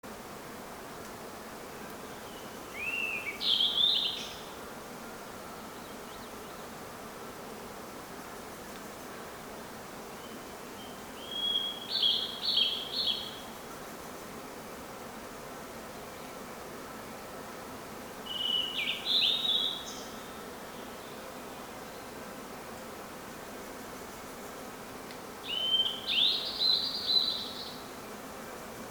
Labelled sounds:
Yellow-rumped Flycatcher (Ficedula zanthopygia)
- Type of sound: song
- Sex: male
- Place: Khasanskiy rayon, Primorskiy kray, Russian Federation
- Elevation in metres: 130
- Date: 2015-05-28 10:00